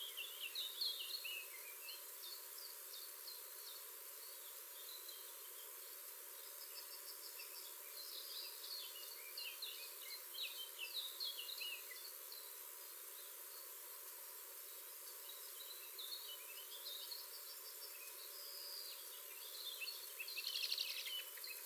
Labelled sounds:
Eurasian Blackcap (Sylvia atricapilla)
- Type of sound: song